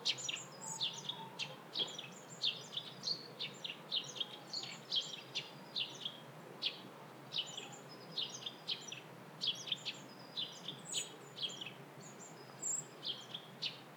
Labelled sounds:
Eurasian Tree Sparrow (Passer montanus)
- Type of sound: call